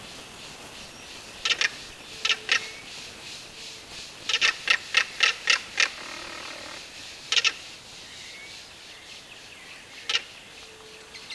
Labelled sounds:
Crested Caracara (Caracara plancus)
- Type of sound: call, song
- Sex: female, male
- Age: adult
- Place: Aquidauana, MS. Road to Barra Mansa, Brazil
- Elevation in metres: 120
- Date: 2023-11-25 06:30